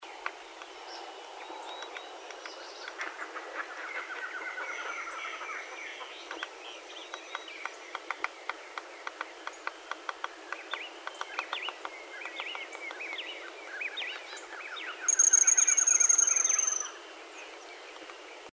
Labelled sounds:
Ochraceous Piculet (Picumnus limae)
- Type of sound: song
- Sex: male
- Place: Chapada do Araripe (Ceara), Brazil
- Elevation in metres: 440
- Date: 2012-12-01 08:30